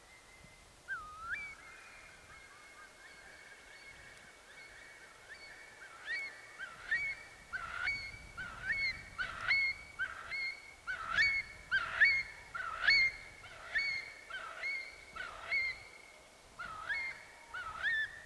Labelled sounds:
Far Eastern Curlew (Numenius madagascariensis)
- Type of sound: alarm call, call, flight call
- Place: Belogorskiy rayon, Amurskaya oblast', Russian Federation
- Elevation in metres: 170
- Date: 2017-05-30 07:00